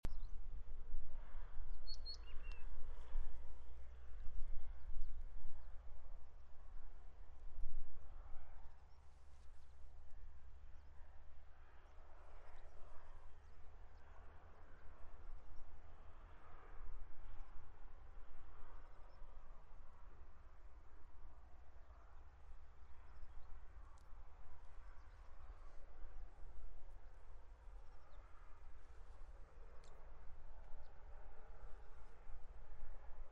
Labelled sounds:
White-browed Tit (Poecile superciliosus)
- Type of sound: song
- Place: Ganggongling Pass, Jiuzhaigou-Songpan highway, Sichuan, China
- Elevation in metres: 3600
- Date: 2016-05-25 09:30
- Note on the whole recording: Couple of calls from same bird as in XC325102